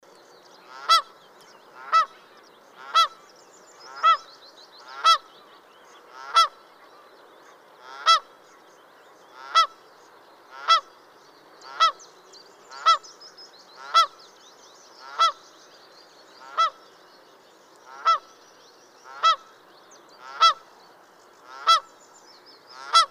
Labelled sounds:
Canada Goose (Branta canadensis)
- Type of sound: call
- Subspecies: canadensis
- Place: Ankeveen, Netherlands
- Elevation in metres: 0
- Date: 2010-04-10 10:00
- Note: alarm call of member of a pair on breeding grounds